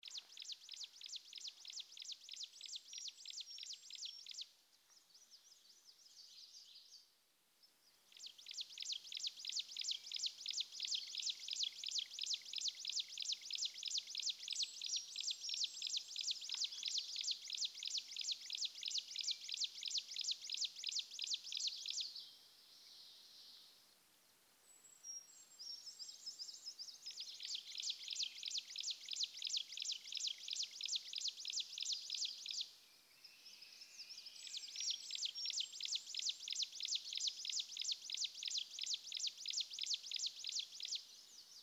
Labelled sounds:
Chinese Leaf Warbler (Phylloscopus yunnanensis)
- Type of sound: song
- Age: adult
- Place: 酒壶坪, Hubei Province Shen Nongjia NR, China
- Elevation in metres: 2000
- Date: 2023-05-13 06:22